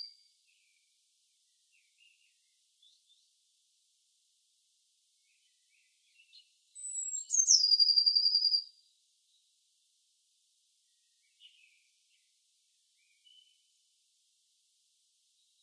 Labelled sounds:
Eurasian Blue Tit (Cyanistes caeruleus)
- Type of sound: song